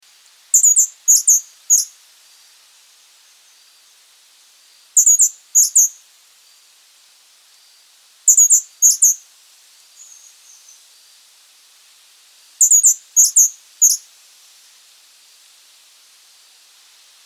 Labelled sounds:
Rufous-tailed Hummingbird (Amazilia tzacatl)
- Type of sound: song
- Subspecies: tzacatl
- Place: Cerro Jefe, Panama
- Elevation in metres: 900
- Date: 2016-12-21